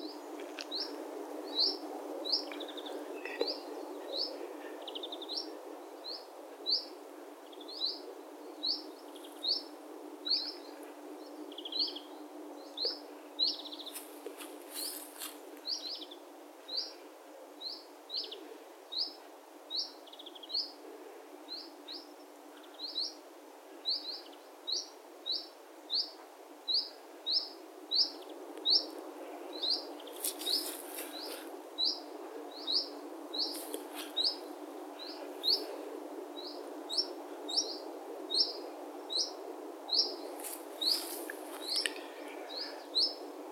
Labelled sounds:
Common Chiffchaff (Phylloscopus collybita)
- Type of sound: call